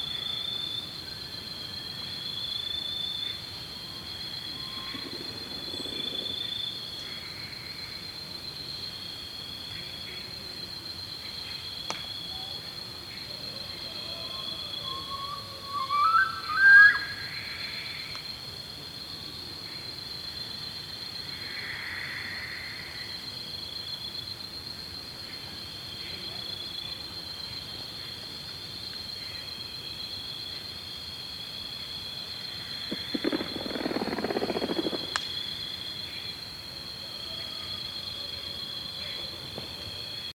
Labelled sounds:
Band-tailed Guan (Penelope argyrotis)
- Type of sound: song